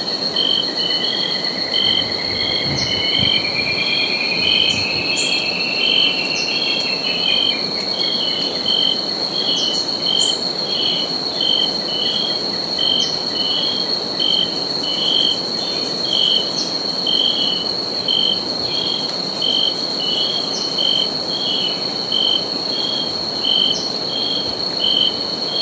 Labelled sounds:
Tyrannine Woodcreeper (Dendrocincla tyrannina)